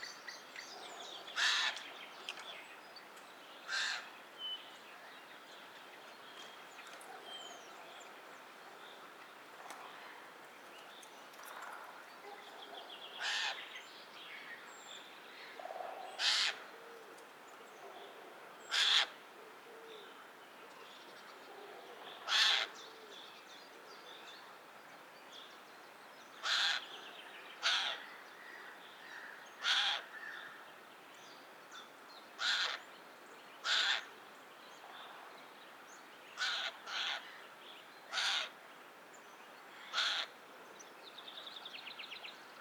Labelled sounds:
Eurasian Jay (Garrulus glandarius)
- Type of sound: call